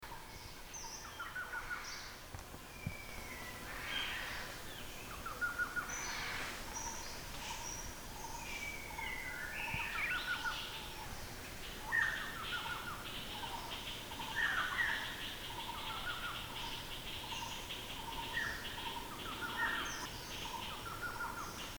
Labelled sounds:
Orange-breasted Trogon (Harpactes oreskios)
- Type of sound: song
- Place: Sangkrous Preychheu Community Forest, Cambodia
- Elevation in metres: 60
- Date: 2010-11-12 06:30